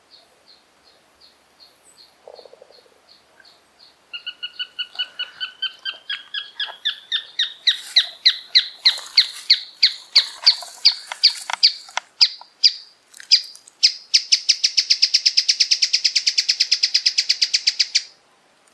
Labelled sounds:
Planalto Tapaculo (Scytalopus pachecoi)
- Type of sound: call, song
- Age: adult
- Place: Urupema. Pousada Rio dos Touros, Santa Catarina, Brazil
- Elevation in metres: 1400
- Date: 2022-05-12 14:32